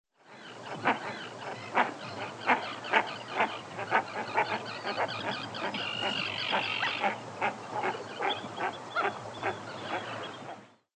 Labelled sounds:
Red-breasted Merganser (Mergus serrator)
- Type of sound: call
- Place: Björn, Uppland, Sweden
- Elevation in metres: 50
- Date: 2012-04-30 08:40